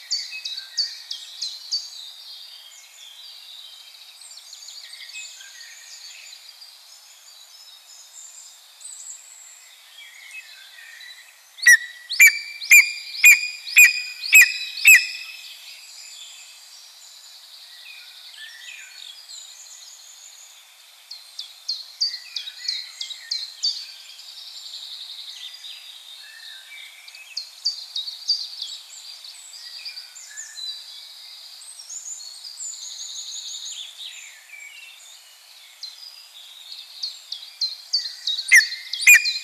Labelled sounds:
Lesser Spotted Eagle (Clanga pomarina)
- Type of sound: call